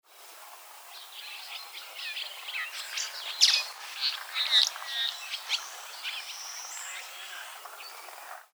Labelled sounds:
Lesser Striped Swallow (Cecropis abyssinica)
- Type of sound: call, song
- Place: Lake Mburo National Park, Kiruhura, Western Region, Uganda
- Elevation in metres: 1300
- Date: 2015-02-23 07:15
- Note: One individual among a large flock. Habitat: accacia savanna